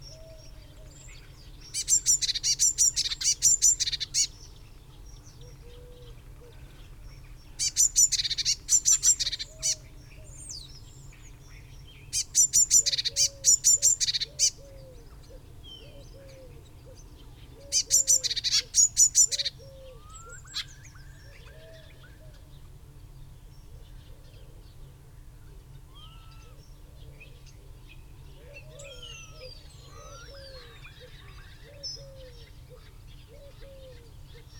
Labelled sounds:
Eurasian Blue Tit (Cyanistes caeruleus)
- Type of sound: call
- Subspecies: obscurus
- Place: Ryedale District, North Yorkshire, England, United Kingdom
- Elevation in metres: 80
- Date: 2019-01-20 07:50
- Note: Blue tit call ... not filtered ... lavalier mics clipped to bush ... background noise